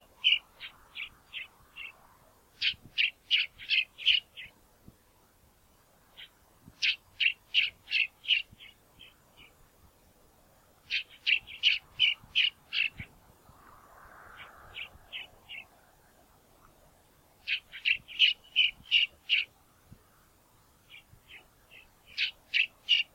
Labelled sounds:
Karoo Chat (Emarginata schlegelii)
- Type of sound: song
- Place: Prins Albert (near Prince Albert), Central Karoo DC, Western Cape, South Africa
- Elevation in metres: 700
- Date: 2015-06-20 08:30
- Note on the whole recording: On koppie trail west of town